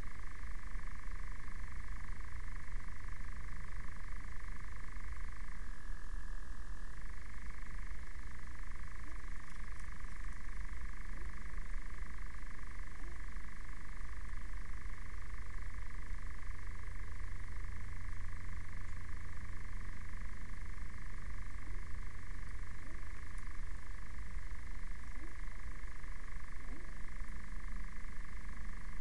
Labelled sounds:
European Nightjar (Caprimulgus europaeus)
- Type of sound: song